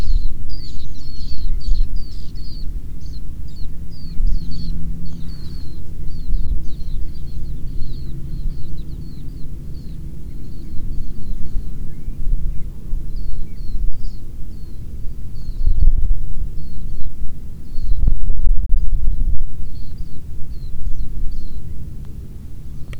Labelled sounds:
Western Sandpiper (Calidris mauri)
- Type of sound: song
- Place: Colima, Armería Municipality, Colima, Mexico
- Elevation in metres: 0
- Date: 2024-03-17 18:30